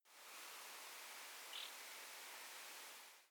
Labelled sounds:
Baillon's Crake (Zapornia pusilla)
- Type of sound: nocturnal flight call
- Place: Mireval, Hérault, Occitanie, France
- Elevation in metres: 10
- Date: 2020-04-15 23:38